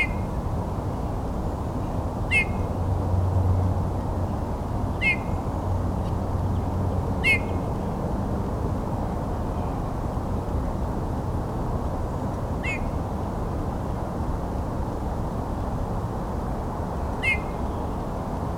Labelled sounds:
Eurasian Bullfinch (Pyrrhula pyrrhula)